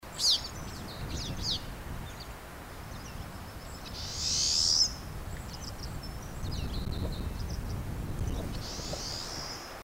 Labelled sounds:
Pine Siskin (Spinus pinus)
- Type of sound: call
- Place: United States Clingman's Dome, Great Smoky Mountains National Park, North Carolina, United States
- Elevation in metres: 2000
- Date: 2013-06-12 08:00